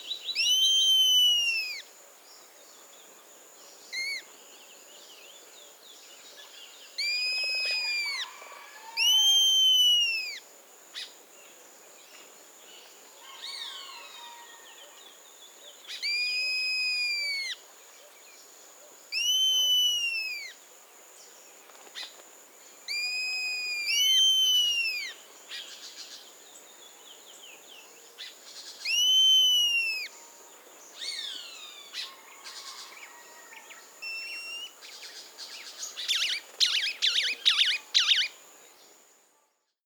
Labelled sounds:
Rusty-margined Flycatcher (Myiozetetes cayanensis)
- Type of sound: call, song
- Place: Mana Dulce, Cundinamarca, Colombia
- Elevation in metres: 380
- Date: 2020-06-08 06:30
- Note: same inds. as XC566751